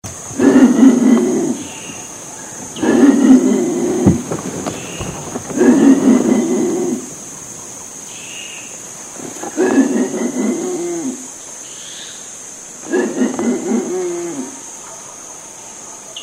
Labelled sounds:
Great-billed Heron (Ardea sumatrana)
- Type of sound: call
- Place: Daintree River, Queensland, Australia
- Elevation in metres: 20
- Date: 2014-12-29 08:30